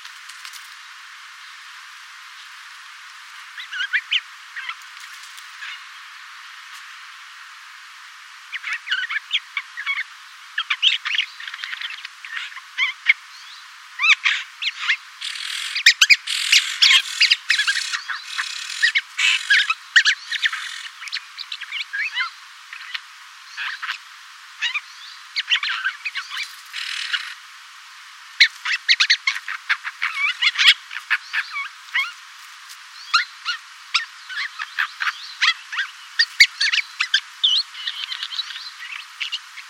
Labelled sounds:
Siberian Jay (Perisoreus infaustus)
- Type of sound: song